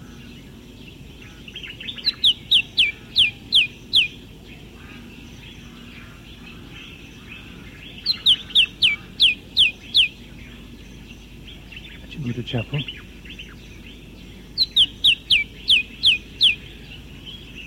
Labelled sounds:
Splendid Sunbird (Cinnyris coccinigastrus)
- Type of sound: song